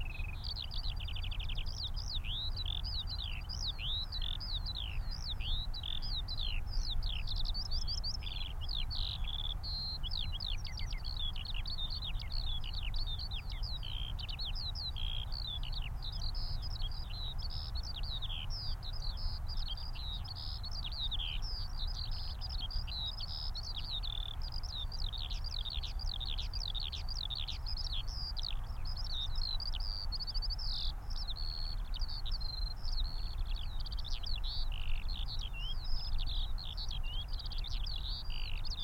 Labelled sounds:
Eurasian Skylark (Alauda arvensis)
- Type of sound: song